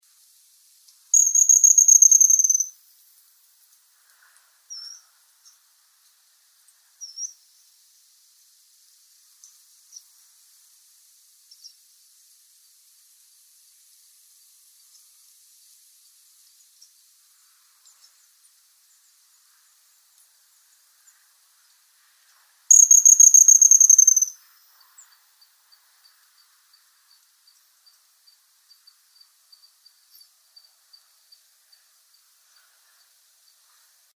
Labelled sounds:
Ochraceous Piculet (Picumnus limae)
- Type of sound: song
- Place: Chapada do Araripe caatinga, Ceará, Brazil
- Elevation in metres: 950
- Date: 2011-07-22